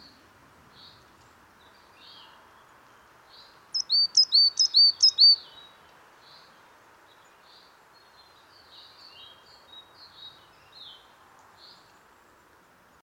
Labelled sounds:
Coal Tit (Periparus ater)
- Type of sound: song